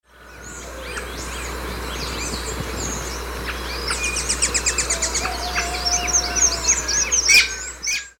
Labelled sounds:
Amazilia Hummingbird (Amazilis amazilia)
- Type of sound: call
- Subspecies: azuay
- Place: Azuay: upper Yunguilla Valley, Ecuador
- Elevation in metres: 1850
- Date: 2002-03-03 6:29